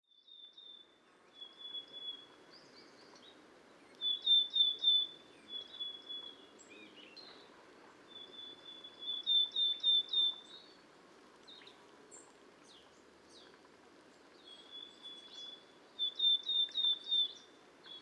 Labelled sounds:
Caspian Tit (Poecile hyrcanus)
- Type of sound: song
- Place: Roodbarak, Iran
- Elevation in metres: 1400
- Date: 2017-04-15 10:14